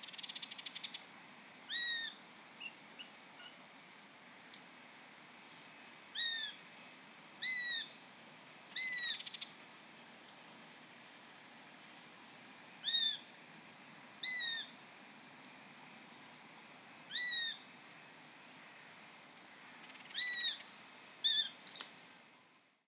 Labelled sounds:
Eurasian Sparrowhawk (Accipiter nisus)
- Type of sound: begging call